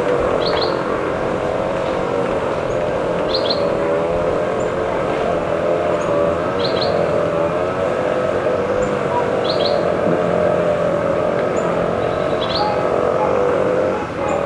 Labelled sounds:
Yellow-throated Euphonia (Euphonia hirundinacea)
- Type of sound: call